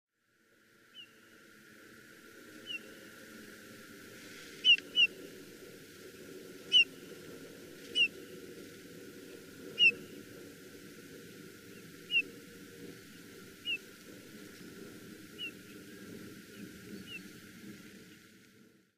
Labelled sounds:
Eurasian Bullfinch (Pyrrhula pyrrhula)
- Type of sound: call, flight call
- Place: Viernheimer Heide, Lampertheim, Hessen, Germany
- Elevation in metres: 100
- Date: 2012-11-11 11:55
- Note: Female coloured bird flying approximateley 10 m high across a clearing in a pine forest. Recording equipment: Telinga Pro 7 Stereo Dat mic, Sound Devices 702